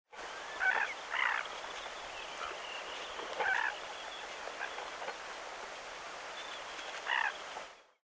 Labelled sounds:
Greater Crested Tern (Thalasseus bergii)
- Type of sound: Call
- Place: Barr al Hikman, Oman
- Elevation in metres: 0
- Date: 2012-12-01 18:00